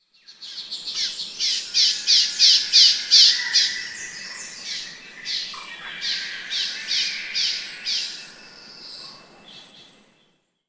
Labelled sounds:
Pale-yellow Robin (Tregellasia capito)
- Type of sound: call
- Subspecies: capito
- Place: Nightcap National Park, Whian Whian, New South Wales, Australia
- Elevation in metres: 380
- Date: 2015-10-17 08:00